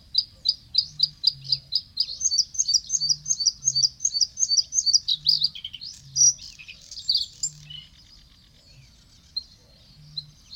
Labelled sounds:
Bluethroat (Luscinia svecica)
- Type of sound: song